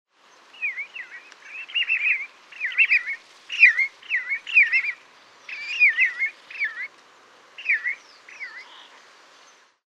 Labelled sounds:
Red-faced Mousebird (Urocolius indicus)
- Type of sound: call
- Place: Mutulanganga area, Southern province, Zambia
- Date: 2017-12-05 09:15
- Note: First perched, then in flight